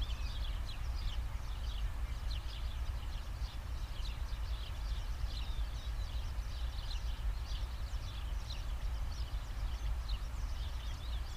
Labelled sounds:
Common Quail (Coturnix coturnix)
- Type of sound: song